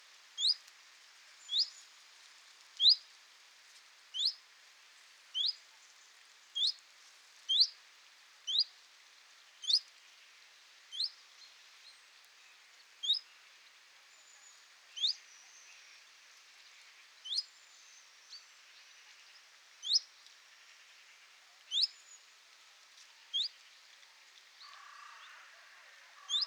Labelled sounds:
Common Chiffchaff (Phylloscopus collybita)
- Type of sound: call
- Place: Herblay, Val-d'Oise, Île-de-France, France
- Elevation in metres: 20
- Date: 2019-11-24 08:30